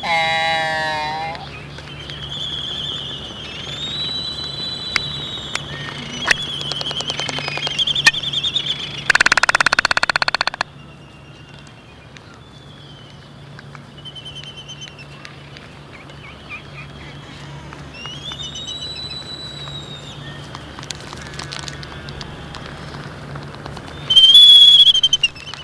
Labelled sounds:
Laysan Albatross (Phoebastria immutabilis)